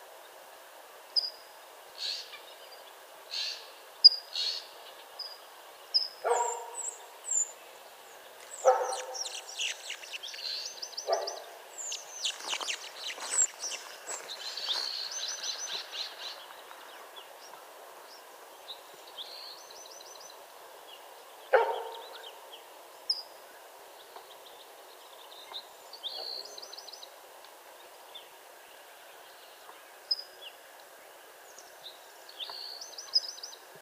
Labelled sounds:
California Towhee (Melozone crissalis)